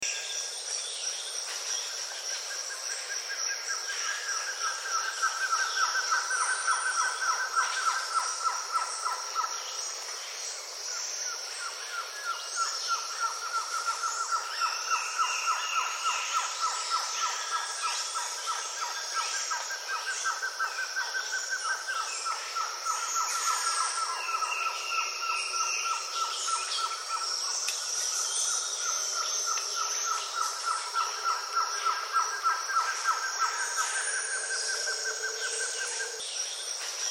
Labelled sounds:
Guianan Trogon (Trogon violaceus)
- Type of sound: song
- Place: Presidente Figueiredo, Amazonas, Brazil
- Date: 2010-07-21 06:10